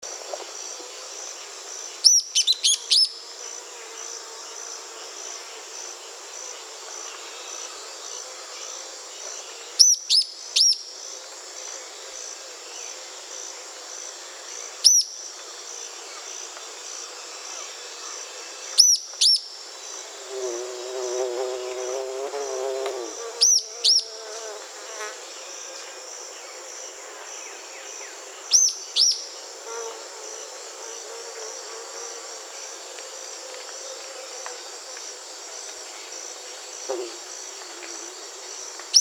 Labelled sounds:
Sulphury Flycatcher (Tyrannopsis sulphurea)
- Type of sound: song
- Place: Porto Velho, Rondônia, Brazil
- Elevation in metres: 110
- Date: 2011-10-22 09:00